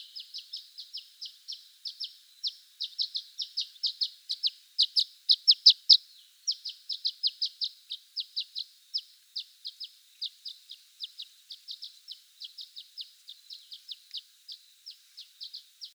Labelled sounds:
Violet-green Swallow (Tachycineta thalassina)
- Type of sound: flight dawn song